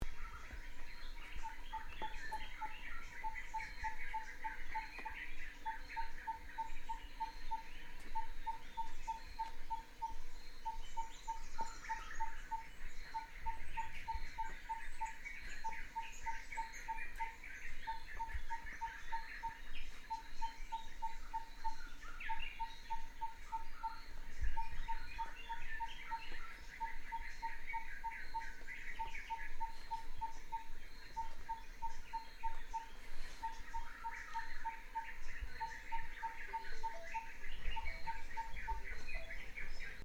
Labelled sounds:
Yellow-rumped Tinkerbird (Pogoniulus bilineatus)
- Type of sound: song
- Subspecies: poensis
- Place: BBPP Field Station, Moka, Bioko Sur, Equatorial Guinea
- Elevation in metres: 1400
- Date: 2014-12-22 08:30
- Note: Bird was singing from the top of a tree in secondary forest adjacent to agricultural land. Cell phone at 0:35 from students that were accompanying me. Marked as 7-20 notes to reflect longer strings, but typically between 5-7 notes per phrase